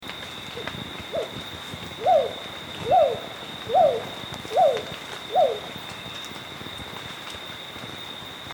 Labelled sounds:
Mottled Owl (Strix virgata)
- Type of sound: song
- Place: Otun Quimbaya Reserve, Colombia
- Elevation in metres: 1900
- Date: 2014-03-09 05:00